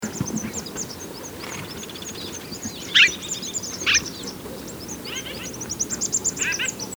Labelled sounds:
White-winged Grosbeak (Mycerobas carnipes)
- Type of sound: flight call
- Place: Sela pass area, Arrunachal Pradesh, India
- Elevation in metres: 4000
- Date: 2019-04-25 05:00